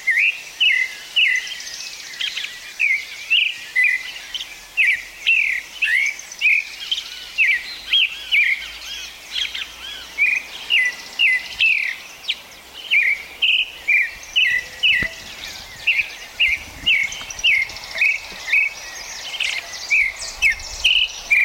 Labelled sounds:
Creamy-bellied Thrush (Turdus amaurochalinus)
- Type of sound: song